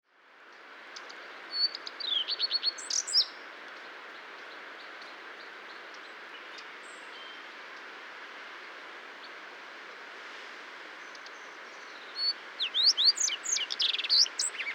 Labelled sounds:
Common Redstart (Phoenicurus phoenicurus)
- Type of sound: call, song
- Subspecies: samamisicus
- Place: Roodbarak, Iran
- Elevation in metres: 1400
- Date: 2017-04-15 17:10